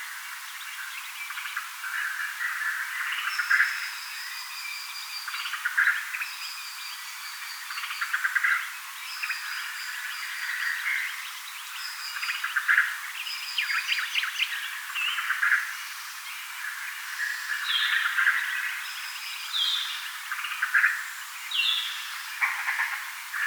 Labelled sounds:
Little Greenbul (Eurillas virens)
- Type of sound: call